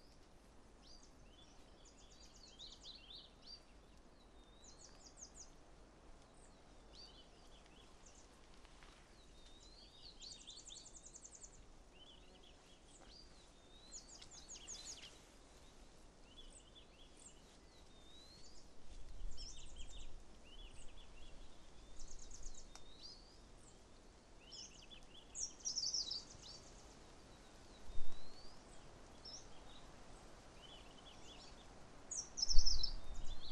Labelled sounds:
Chestnut-headed Tesia (Cettia castaneocoronata)
- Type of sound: song